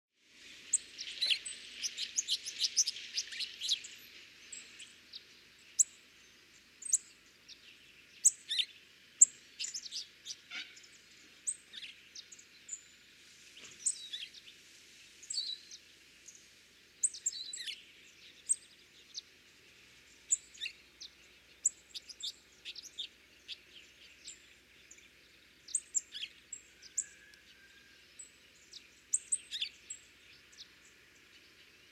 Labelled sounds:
Citron-headed Yellow Finch (Sicalis luteocephala)
- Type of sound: call
- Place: Yavi, Jujuy, Argentina
- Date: 2013-10-17 07:00